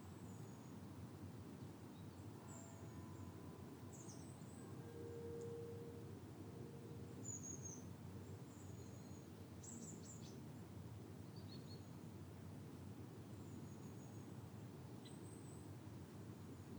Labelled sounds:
Eurasian Blue Tit (Cyanistes caeruleus)
- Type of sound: call